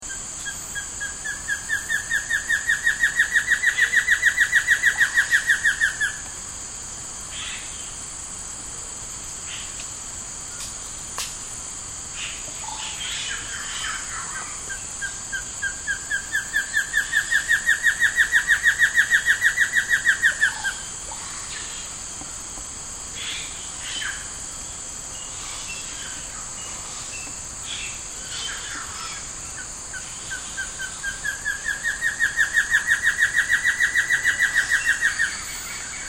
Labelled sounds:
Buff-throated Woodcreeper (Xiphorhynchus guttatus)
- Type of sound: song
- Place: Sachavacayoc Lodge, Tambopata, Peru
- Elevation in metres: 270
- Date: 2003-09-23 15:30